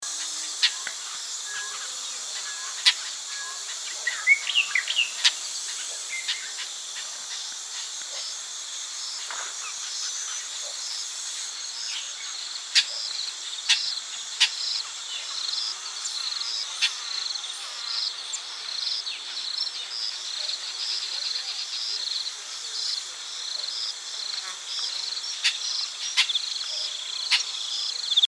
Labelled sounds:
Taveta Weaver (Ploceus castaneiceps)
- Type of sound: call
- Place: Lake Duluti, Arusha, Arusha Region, Tanzania
- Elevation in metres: 1300
- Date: 2017-11-10 15:25